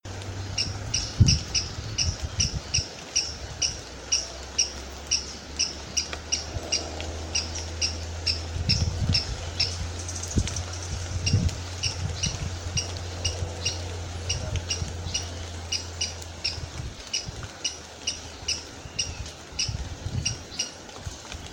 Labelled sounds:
Scale-crested Pygmy Tyrant (Lophotriccus pileatus)
- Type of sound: song
- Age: adult
- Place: El Valle de Antón, Coclé Province, Panama
- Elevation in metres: 600
- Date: 2019-12-15 12:05